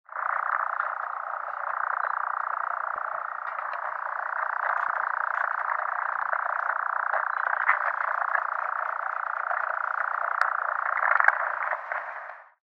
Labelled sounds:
Rufous-cheeked Nightjar (Caprimulgus rufigena)